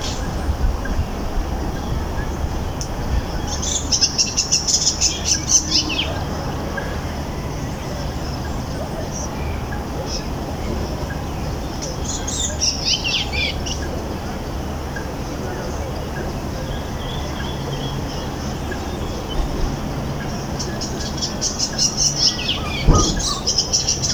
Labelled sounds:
Western Olivaceous Warbler (Iduna opaca)